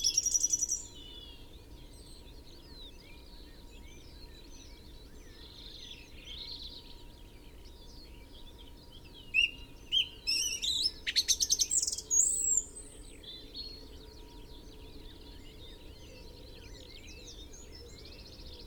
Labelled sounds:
Song Thrush (Turdus philomelos)
- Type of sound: song